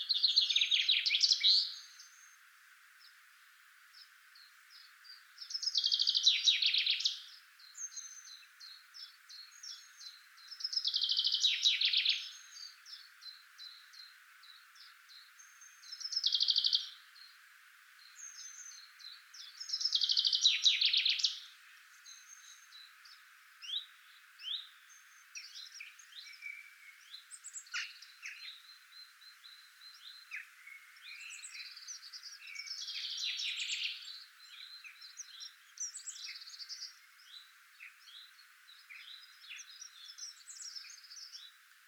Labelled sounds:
Common Chaffinch (Fringilla coelebs)
- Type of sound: song